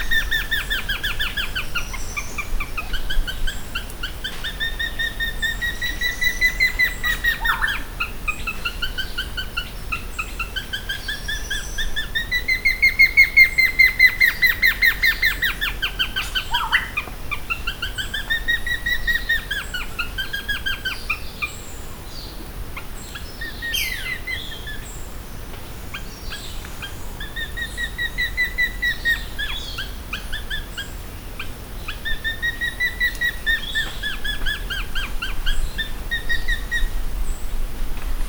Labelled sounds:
Cocoa Woodcreeper (Xiphorhynchus susurrans)
- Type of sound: song